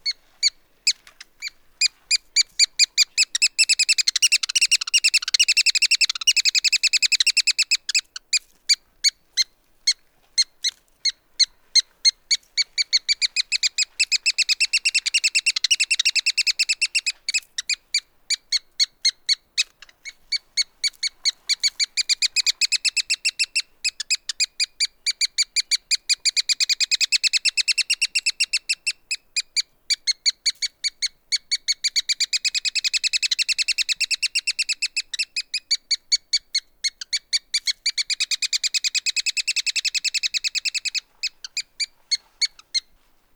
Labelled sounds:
Des Murs's Wiretail (Sylviorthorhynchus desmurii)
- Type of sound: song